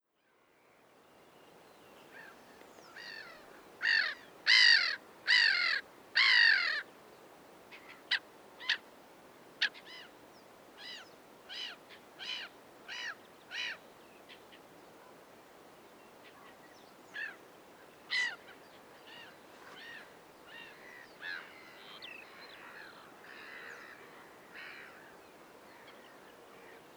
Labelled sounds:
Black-headed Gull (Chroicocephalus ridibundus)
- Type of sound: flight call
- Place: Aardlapalu, Kastre Rural Municipality, Tartu maakond, Estonia
- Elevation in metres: 30
- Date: 2021-04-27 06:00